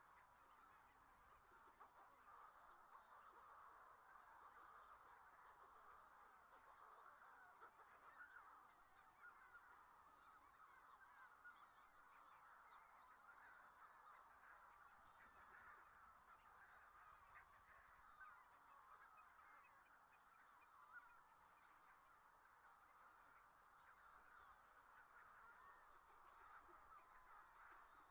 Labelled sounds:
Manx Shearwater (Puffinus puffinus)
- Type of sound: call